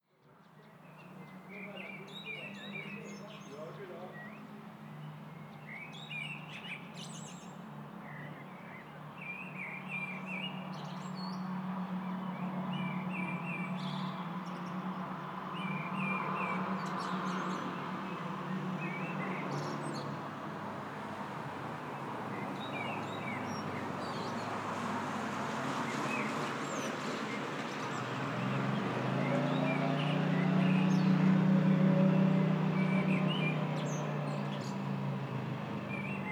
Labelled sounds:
Common Blackbird (Turdus merula)
- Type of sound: song
- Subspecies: merula
- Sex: male
- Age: adult
- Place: Hochdorf / Enz, Baden-Württemberg, Germany
- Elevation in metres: 360
- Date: 2023-02-23 18:16